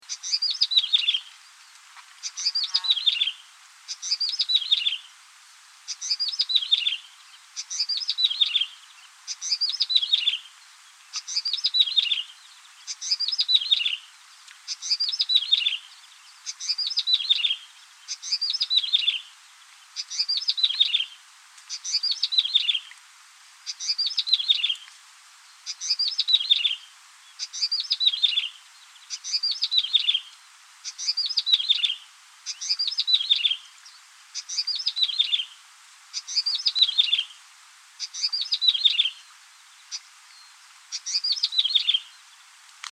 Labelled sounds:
Yellow-bellied Prinia (Prinia flaviventris)
- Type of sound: song
- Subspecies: delacouri
- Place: Cuc Phuong, Vietnam